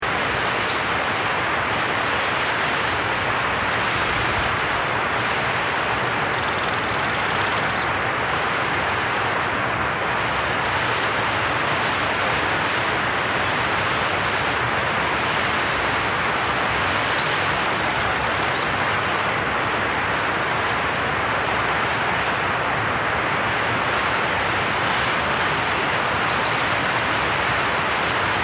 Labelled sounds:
Spot-backed Antbird (Hylophylax naevius)
- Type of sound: call
- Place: Serranía Tequeje, La Paz, Bolivia
- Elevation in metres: 350
- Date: 2000-03-31 7:46
- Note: Certainty: 80%. Not identified by Bennett